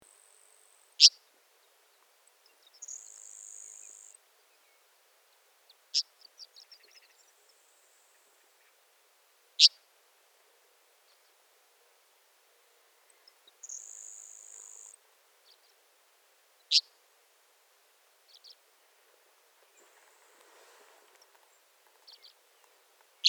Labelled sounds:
Eastern Meadowlark (Sturnella magna)
- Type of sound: call
- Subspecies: lilianae
- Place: San Rafael Grasslands, Santa Cruz Co., Arizona, United States
- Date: 2009-06-02 09:00
- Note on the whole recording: 'bzzrt' call